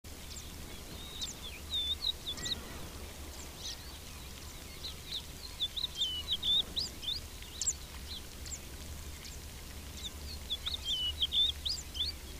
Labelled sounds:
Crested Lark (Galerida cristata)
- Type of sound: call
- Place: salinas de bonanza, sanlúcar de barrameda, cádiz, andalucía, Spain
- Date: 2016-06-18
- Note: Grabado en una zona de praderas de almajo mezcladas con muros de salina y valdíos